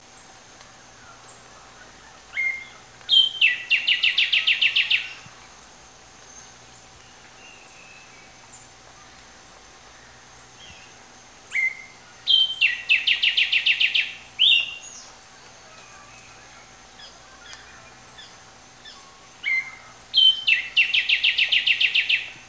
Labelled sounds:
Black-striped Sparrow (Arremonops conirostris)
- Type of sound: song
- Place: Lower Rio Caura area, Bolivar, Venezuela
- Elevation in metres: 50
- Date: 1990-12-28
- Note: ID certainty 100%. (Archiv. tape 1 side B track 2 seq. A)